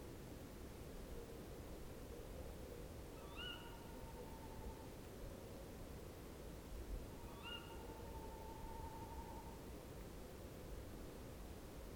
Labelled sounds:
Tawny Owl (Strix aluco)